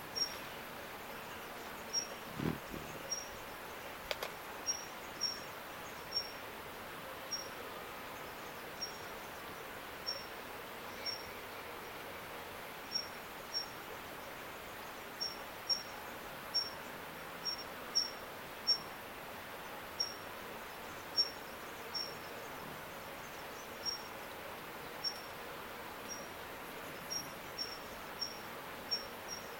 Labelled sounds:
Bluish Flowerpiercer (Diglossa caerulescens)
- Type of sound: call